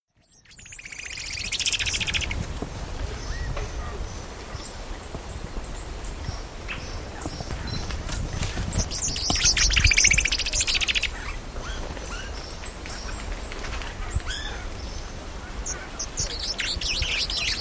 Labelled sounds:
Tepui Brushfinch (Atlapetes personatus)
- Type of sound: call
- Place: La Escalera, Bolívar, Venezuela
- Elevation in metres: 1400
- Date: 2015-02-12 07:00